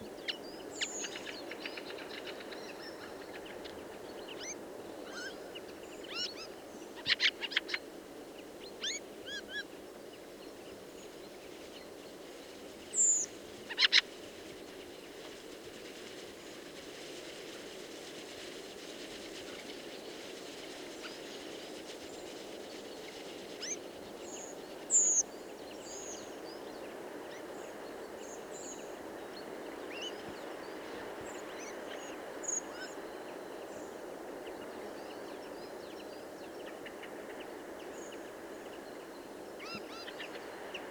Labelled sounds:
Fieldfare (Turdus pilaris)
- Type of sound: flight call